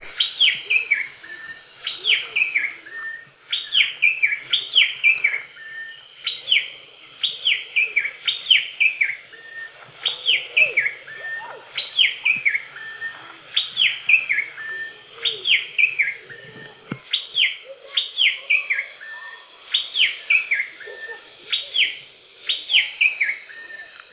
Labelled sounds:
Philippine Tailorbird (Orthotomus castaneiceps)
- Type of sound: song
- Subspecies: rabori
- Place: Siaton, Negros Oriental, Central Visayas, Philippines
- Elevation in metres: 340
- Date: 2014-05-24 09:00